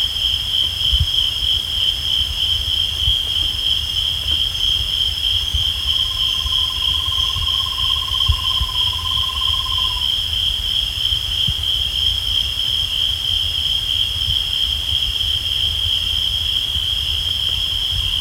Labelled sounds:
Buff-fronted Owl (Aegolius harrisii)
- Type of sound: song